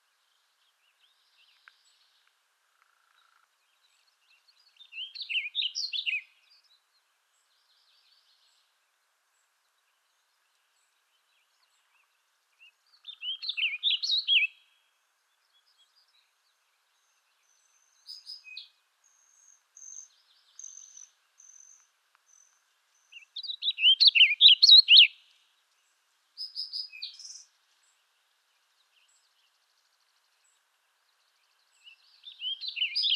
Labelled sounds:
Warbling Vireo (Vireo gilvus)
- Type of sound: song